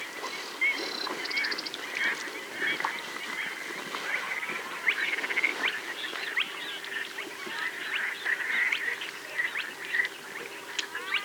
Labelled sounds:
Spotted Crake (Porzana porzana)
- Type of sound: song
- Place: Saint-Joachim, Loire-Atlantique, Pays de la Loire, France
- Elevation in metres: 0
- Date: 2019-06-09 01:00